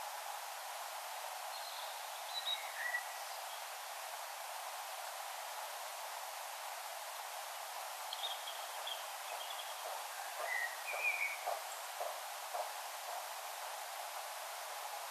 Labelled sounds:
Song Thrush (Turdus philomelos)
- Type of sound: song